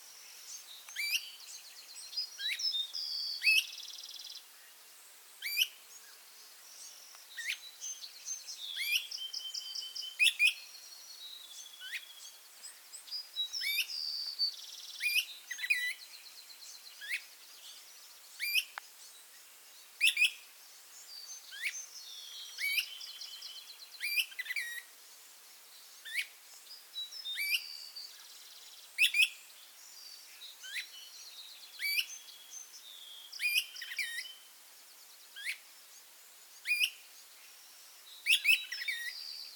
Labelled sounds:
Nutting's Flycatcher (Myiarchus nuttingi)
- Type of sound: dawn song
- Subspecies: inquietus
- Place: Gibraltar Rock, Bill Williams River NWR, Mohave, Arizona, United States
- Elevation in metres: 150
- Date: 2013-04-29 05:30
- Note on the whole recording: Same bird as XC130268. Continuing breeding pair first found on 11 April. High Pass Filter (800Hz, 6db)